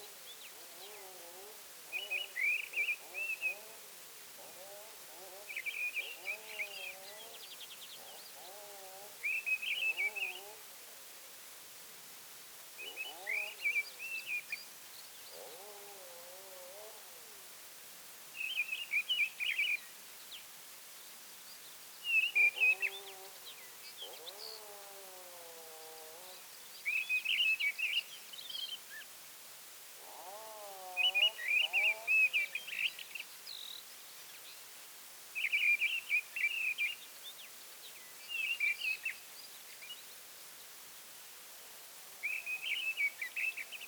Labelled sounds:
Mistle Thrush (Turdus viscivorus)